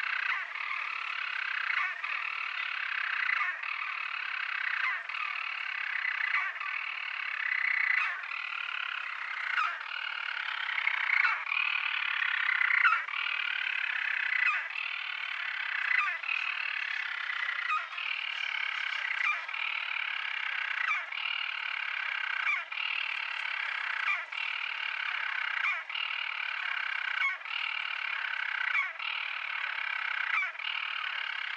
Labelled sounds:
European Storm Petrel (Hydrobates pelagicus)